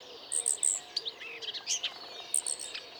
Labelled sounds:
Common Whitethroat (Curruca communis)
- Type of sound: call
- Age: adult
- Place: Wheldrake Ings NR, York, England, United Kingdom
- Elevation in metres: 10
- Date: 2021-05-10 06:30
- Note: high-pitched buzzing call during aerial chase between two birds. HPF at 250Hz